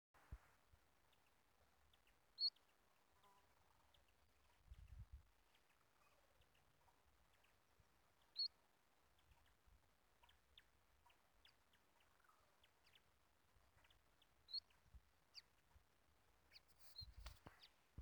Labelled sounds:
Three-banded Plover (Charadrius tricollaris)
- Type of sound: call
- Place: kilima safari camp, amboseli, Kenya
- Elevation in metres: 1100
- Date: 2017-05-22 10:15
- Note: a single bird seen near a waterhole